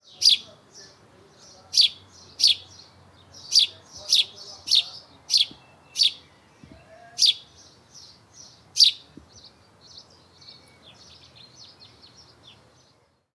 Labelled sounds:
House Sparrow (Passer domesticus)
- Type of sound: call
- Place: Luz de Tavira (near Moncarapacho), Tavira, Faro District, Portugal
- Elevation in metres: 10
- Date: 2022-05-01 11:28